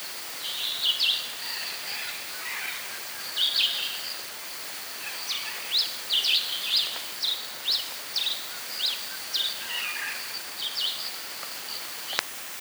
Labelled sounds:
Grey Pileated Finch (Coryphospingus pileatus)
- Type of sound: song